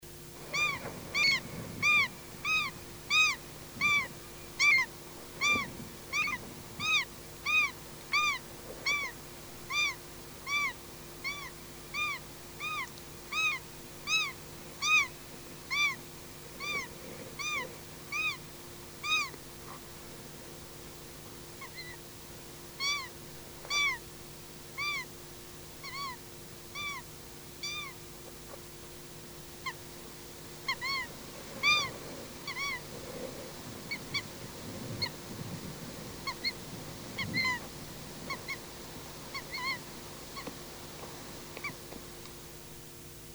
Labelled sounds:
Andean Gull (Chroicocephalus serranus)
- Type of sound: call
- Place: Lima: Laguna Marcapomacocha, Peru
- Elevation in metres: 4415
- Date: 1983-11-13